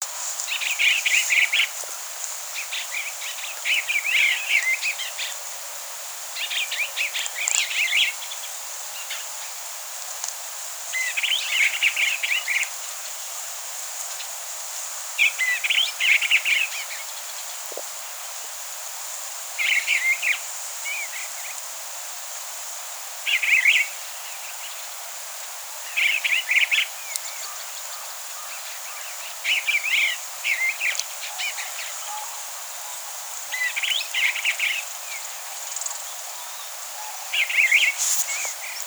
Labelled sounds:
Eastern Bluebird (Sialia sialis)
- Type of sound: song
- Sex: male
- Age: adult
- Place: Haehnle Sanctuary, Leoni Township, Jackson County, Michigan, United States
- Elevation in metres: 280
- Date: 2024-03-15 12:32
- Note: Recorded with Samsung Galaxy S20 phone using the Merlin app. Edited and amplified using Audacity